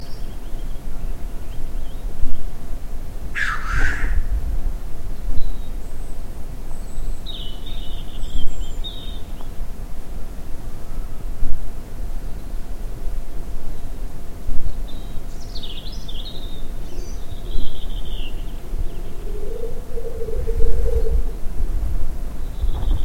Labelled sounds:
Black Grouse (Lyrurus tetrix)
- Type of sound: display
- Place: Hansmyra, Norway
- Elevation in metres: 40
- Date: 2010-05-04 23:45
- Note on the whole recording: ZoomH4 handheld